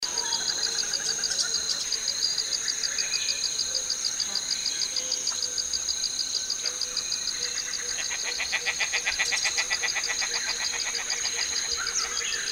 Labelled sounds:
Piping Hornbill (Bycanistes fistulator)
- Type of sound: song
- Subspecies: sharpii
- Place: Campo Ma'an Reserve, Cameroon
- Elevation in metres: 100
- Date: 2012-03-26
- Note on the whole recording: At least two birds, one right above us in the tree next to the road the other in the distance